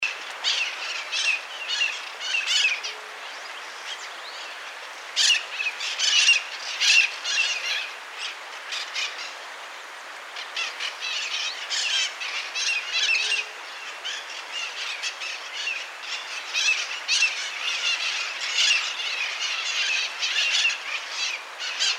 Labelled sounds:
Mitred Parakeet (Psittacara mitratus)
- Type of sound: call
- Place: Utcubamba Canyon, north of Leimebamba, Amazonas, Peru
- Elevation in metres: 1900
- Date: 2013-06-15 14:00
- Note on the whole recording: Flight and perched calls from a group of 80+ individuals as they foraged in crowns of Erythrina trees along Rio Utcubamba in semi-humid valley floor riparian woodland with agricultural land beside it. Birds in the flock had fairly restricted red on forehead, but it approached the orbit skin in most, and entirely encircled it in a few. There were some 'hockingi/alticola' types with only red along the base of the bill and not reaching the orbit, however. Also blue on crown was noticed on a few individuals